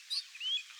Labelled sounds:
Pacific Golden Plover (Pluvialis fulva)
- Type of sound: flight call
- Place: Zereg, Khovd, Mongolia
- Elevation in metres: 1100
- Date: 2022-09-04 08:30